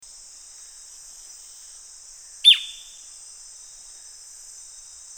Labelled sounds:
Rufous-capped Antthrush (Formicarius colma)
- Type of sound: call
- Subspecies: nigrifrons
- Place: Explorer's Inn, Tambopata, Peru
- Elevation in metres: 150
- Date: 2011-04-09 17:00